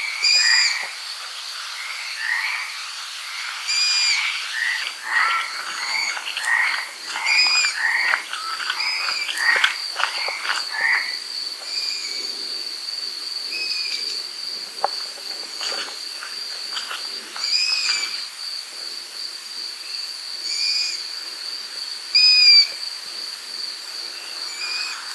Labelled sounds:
Long-eared Owl (Asio otus)
- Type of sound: begging call